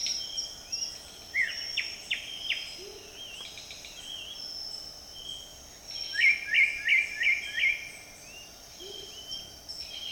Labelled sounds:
Lawrence's Thrush (Turdus lawrencii)